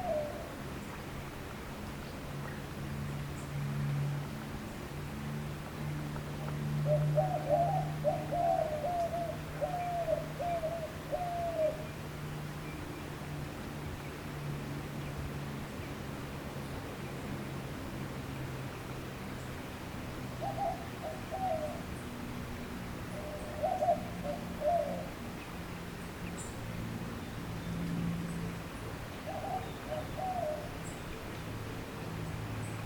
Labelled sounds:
White-winged Dove (Zenaida asiatica)
- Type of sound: song